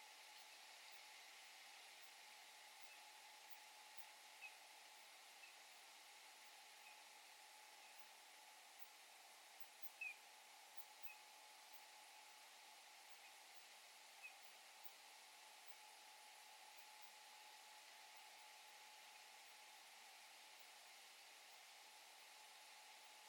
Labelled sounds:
Eurasian Dotterel (Charadrius morinellus)
- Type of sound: nocturnal flight call